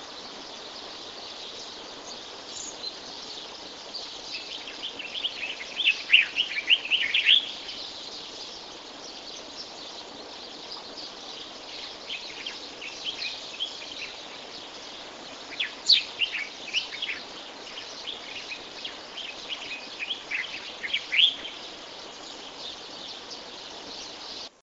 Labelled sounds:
Common Bulbul (Pycnonotus barbatus)
- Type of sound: song